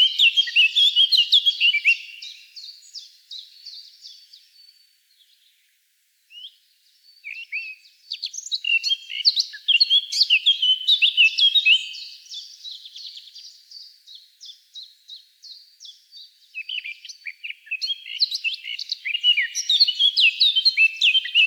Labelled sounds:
Eurasian Blackcap (Sylvia atricapilla)
- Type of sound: song